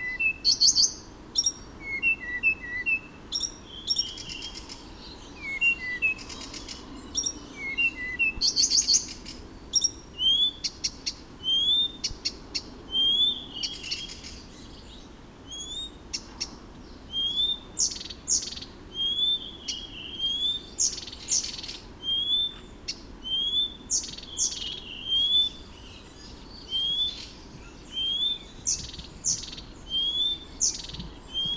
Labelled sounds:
Blyth's Reed Warbler (Acrocephalus dumetorum)
- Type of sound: song